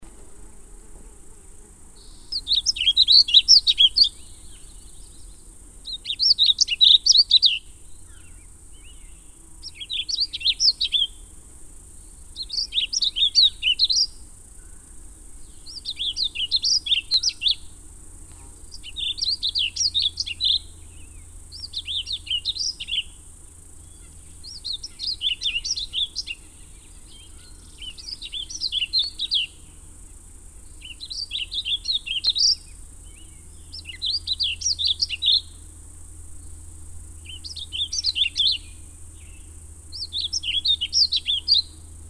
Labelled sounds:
Warbling Vireo (Vireo gilvus)
- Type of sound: song
- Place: Antelope Valley, Sierra County, California, United States
- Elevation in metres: 1500
- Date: 2000-06-15 08:52
- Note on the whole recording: 13-14m up in pine tree